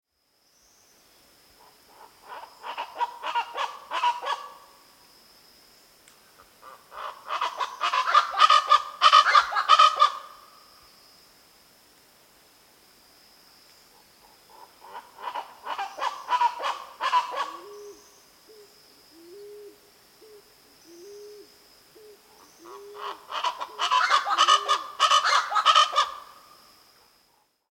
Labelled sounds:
Little Chachalaca (Ortalis motmot)
- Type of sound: song at dawn
- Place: Reserve Naturelle des Nouragues, inselberg, French Guiana
- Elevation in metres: 420
- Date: 2009-11-05